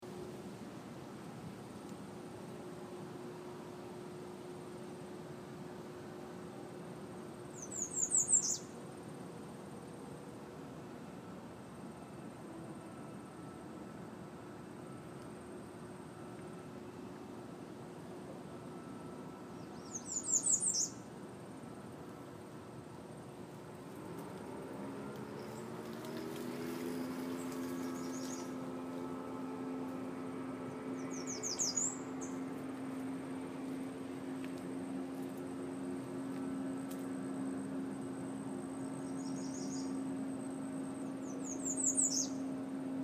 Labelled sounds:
American Redstart (Setophaga ruticilla)
- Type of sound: song
- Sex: male
- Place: Saint Paul, Ramsey County, Minnesota, United States
- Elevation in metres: 240
- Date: 2015-08-13 15:00
- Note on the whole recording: Two males countersinging from either side of a road right next to the Mississippi River. Same two birds as XC272100 but this time the opposite bird is closer to me at about 15ft distance. This bird switches songs multiple times during the recording